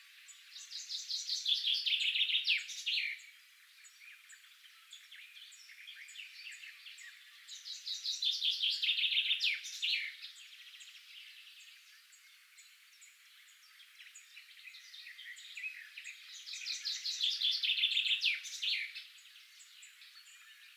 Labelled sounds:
Common Chaffinch (Fringilla coelebs)
- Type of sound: song
- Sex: male
- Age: adult
- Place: Beaver. Campsite (near Osowiec-Twierdza), moniecki, podlaskie, Poland
- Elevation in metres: 110
- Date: 2019-06-04 04:30